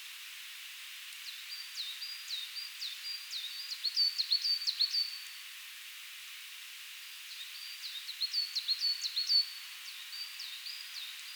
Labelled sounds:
Coal Tit (Periparus ater)
- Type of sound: song